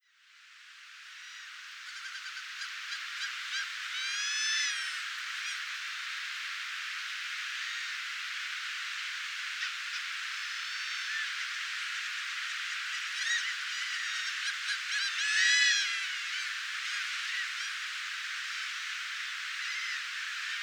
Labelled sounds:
Grey Gull (Leucophaeus modestus)
- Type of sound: call, collective calls
- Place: Playa Las Machas, Arica, Región de Arica y Parinacota, Chile
- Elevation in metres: 10
- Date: 2019-08-04 16:00